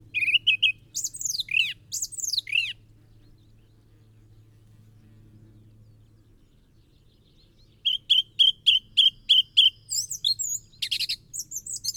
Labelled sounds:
Song Thrush (Turdus philomelos)
- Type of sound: song
- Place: Ryedale District (near Helperthorpe), North Yorkshire, England, United Kingdom
- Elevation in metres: 90
- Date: 2017-05-30 07:01